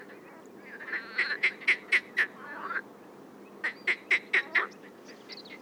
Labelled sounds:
Balkan frog (Pelophylax kurtmuelleri)
- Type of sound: advertisement call
- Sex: male
- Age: adult
- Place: Daviaud - Lim002, France
- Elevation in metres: 0
- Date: 2023-04-18 11:43